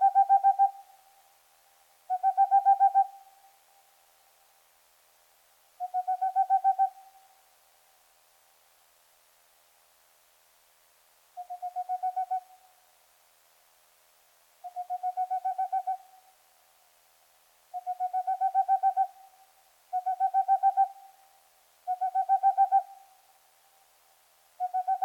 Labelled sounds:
Boreal Owl (Aegolius funereus)
- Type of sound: song